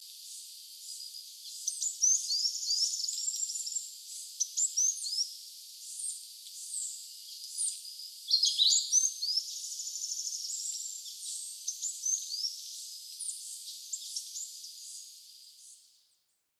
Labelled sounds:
White-winged Tanager (Piranga leucoptera)
- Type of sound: song
- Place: Mindo, Pichincha, Ecuador
- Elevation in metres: 1200
- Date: 2015-04-11 09:00